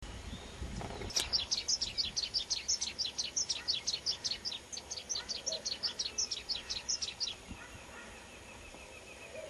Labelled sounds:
Long-tailed Reed Finch (Donacospiza albifrons)
- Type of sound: song
- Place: Campanero, near Minas, Lavalleja, Uruguay
- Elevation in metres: 00
- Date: 2006-09-13 8:20